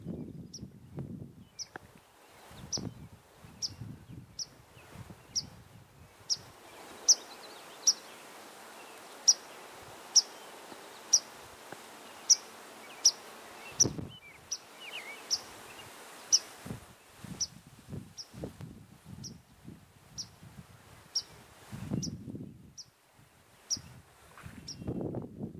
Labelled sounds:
Swamp Sparrow (Melospiza georgiana)
- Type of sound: call
- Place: Peterborough, Peterborough County, Ontario, Canada
- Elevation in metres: 220
- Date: 2015-07-10 17:30
- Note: Swamp Sparrow chipping from Miller Creek CA. (Extensive cattail marsh and swamp). Think I saw this one but can't remember